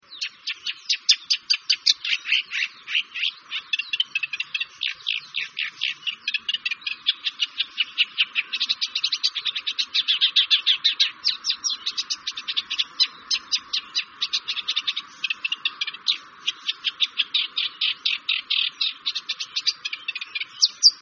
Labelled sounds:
African Reed Warbler (Acrocephalus baeticatus)
- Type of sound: song
- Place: Kalahari, Namibia
- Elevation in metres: 1000
- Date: 2006-02-01 8:00